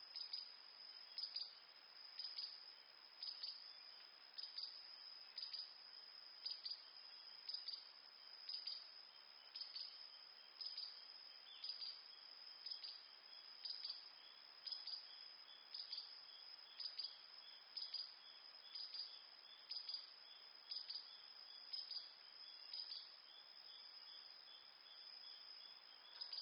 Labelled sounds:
Lesser Violetear (Colibri cyanotus)
- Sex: female
- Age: adult
- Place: DMI Cuchilla del San Juan - Apía, Risaralda, Colombia
- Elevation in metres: 2000
- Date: 2020-10-02 14:30